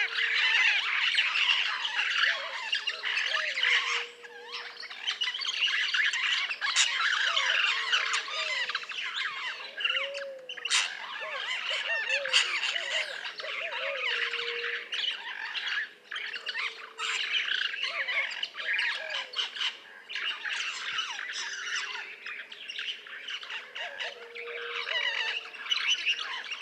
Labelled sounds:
White-fronted Amazon (Amazona albifrons)
- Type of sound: call